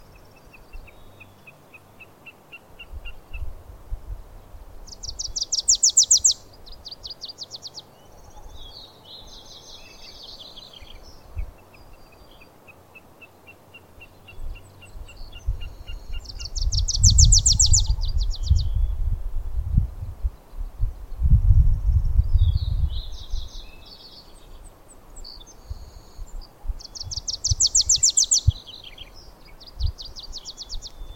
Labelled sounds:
Wilson's Warbler (Cardellina pusilla)
- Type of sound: song
- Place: above Archangel Trailhead, Matanuska-Susitna, Alaska, United States
- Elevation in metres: 900
- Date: 2017-05-28 09:55